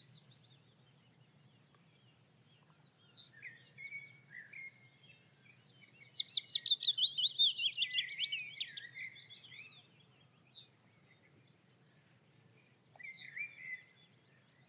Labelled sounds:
Willow Warbler (Phylloscopus trochilus)
- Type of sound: song